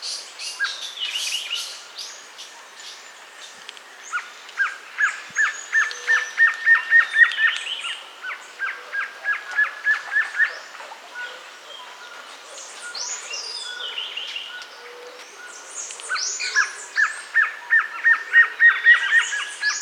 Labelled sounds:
Black-crested Antshrike (Sakesphorus canadensis)
- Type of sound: song